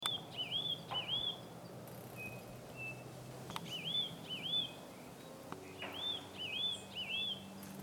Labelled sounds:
Grey-eyed Greenlet (Hylophilus amaurocephalus)
- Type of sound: song
- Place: Santa Bárbara Ecological Station, São Paulo, Brazil
- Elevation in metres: 650
- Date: 2013-09-01 07:57
- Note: ID certainty 100%